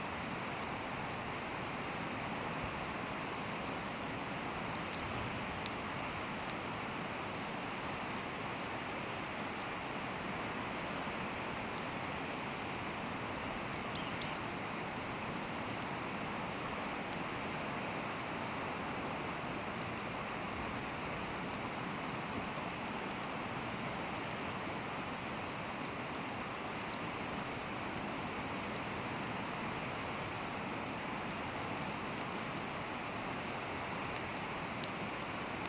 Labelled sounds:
Tree Pipit (Anthus trivialis)
- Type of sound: flight call, nocturnal flight call
- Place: Ouessant, Finistère, Bretagne, France
- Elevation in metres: 30
- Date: 2020-08-17 01:00